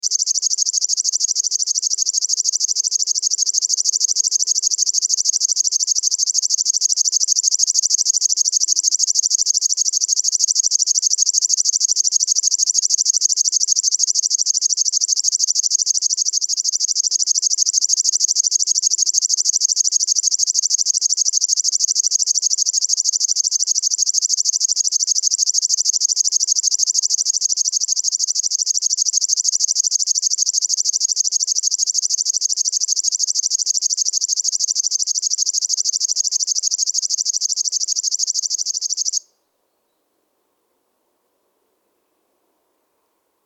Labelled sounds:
River Warbler (Locustella fluviatilis)
- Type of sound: song
- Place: Landbyn, Hjo, Västra Götaland County, Sweden
- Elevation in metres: 100
- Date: 2012-05-30 22:21